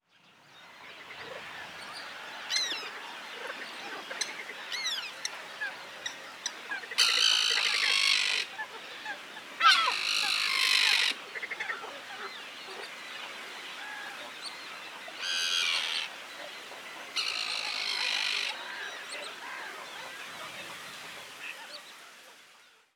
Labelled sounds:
Common Tern (Sterna hirundo)
- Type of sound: flight call
- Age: adult
- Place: Jurilovca, Jurilovca, Tulcea, Romania
- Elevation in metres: 0
- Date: 2023-07-02 07:00